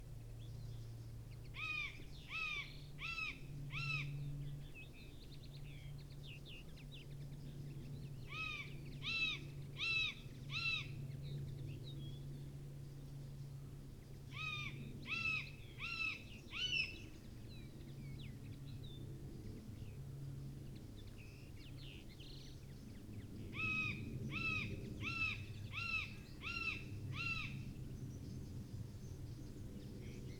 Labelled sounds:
Common Buzzard (Buteo buteo)
- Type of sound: call
- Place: Ryedale District (near Weaverthorpe), North Yorkshire, England, United Kingdom
- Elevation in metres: 120
- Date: 2015-07-30 07:08